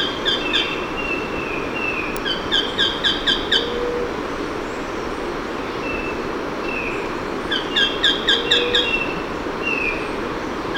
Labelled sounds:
Western Woodhaunter (Automolus virgatus)
- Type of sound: song